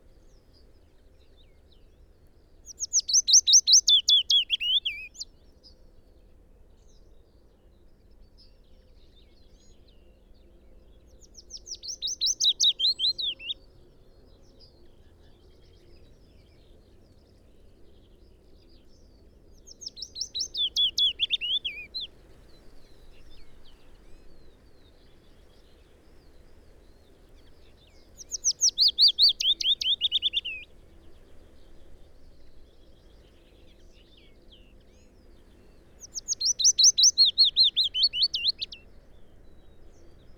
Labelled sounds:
Willow Warbler (Phylloscopus trochilus)
- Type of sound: song